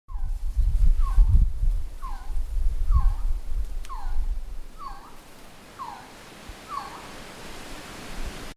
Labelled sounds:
Resplendent Quetzal (Pharomachrus mocinno)
- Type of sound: song
- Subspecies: mocinno
- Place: RN Dipilto-Jalapa--Sendero Las Huellas del Mogoton (arriba del 1600 m), Nueva Segovia, Nicaragua
- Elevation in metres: 1900
- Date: 2016-06-13 08:00
- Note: Bird that was taped in to its own playback; singing in a semi-open gallery in ridge-top cloud forest